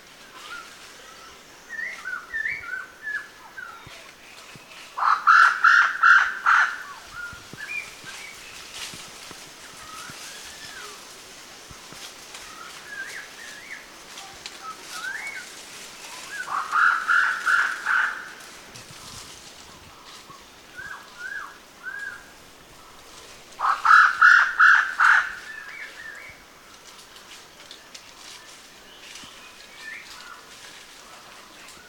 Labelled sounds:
Grey Peacock-Pheasant (Polyplectron bicalcaratum)
- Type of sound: call